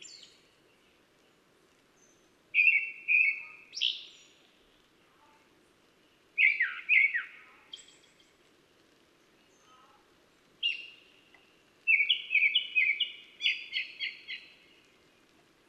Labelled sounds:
Black Thrush (Turdus infuscatus)
- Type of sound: song